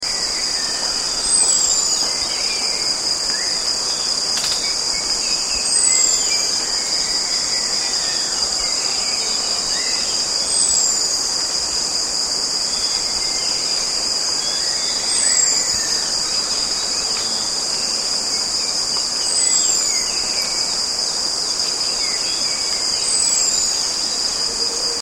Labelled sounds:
Blue-breasted Blue Flycatcher (Cyornis herioti)
- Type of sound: call
- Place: Hamut Camp #2, Baliuag, Sierra Madre Mountains, Luzon, Philippines
- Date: 2009-05-12 07:00
- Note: male seen